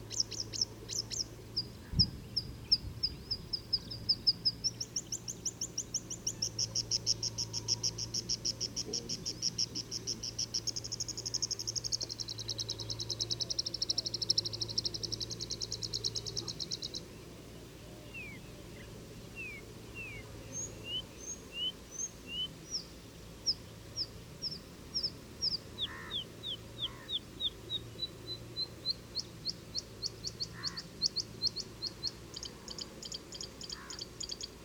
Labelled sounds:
Singing Bush Lark (Mirafra cantillans)